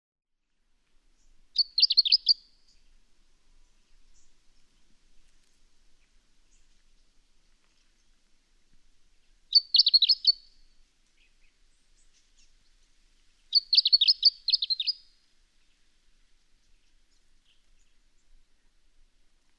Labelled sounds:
Pink Robin (Petroica rodinogaster)
- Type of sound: song
- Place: McPhersons Road, Adventure Bay, Tasmania, Australia
- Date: 2023-10-30 15:00